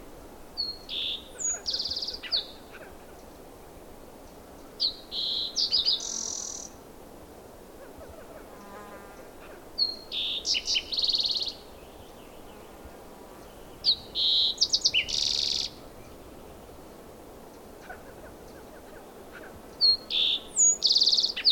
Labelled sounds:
Green-tailed Towhee (Pipilo chlorurus)
- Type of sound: song
- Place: Angeles Crest Highway mile 60.7, San Gabriel Mountains, Los Angeles County, California, United States
- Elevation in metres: 2100
- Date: 2018-04-27 10:23
- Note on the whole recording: Recorded at a range of about 3 meters. Equipment: Sony PCM-M10 and a Sennheiser ME67. Edits: trimmed and normalized to -3 dB